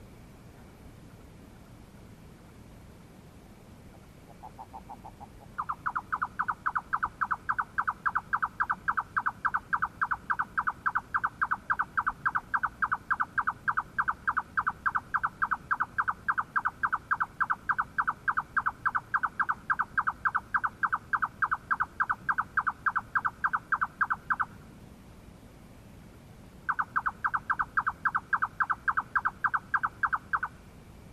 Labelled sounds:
Red-necked Nightjar (Caprimulgus ruficollis)